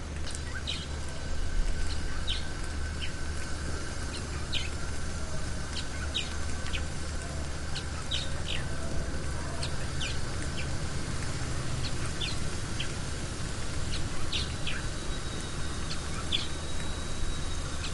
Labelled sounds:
San Cristobal Mockingbird (Mimus melanotis)
- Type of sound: song